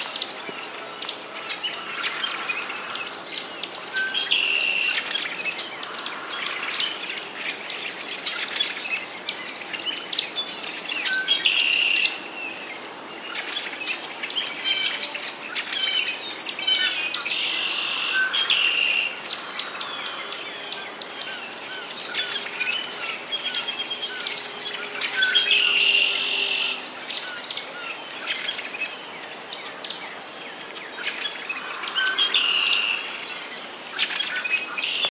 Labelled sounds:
Rusty Blackbird (Euphagus carolinus)
- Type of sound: song
- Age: adult
- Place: Chain-O-Lakes State Park, Lake County, Illinois, United States
- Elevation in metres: 240
- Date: 2018-04-02 08:00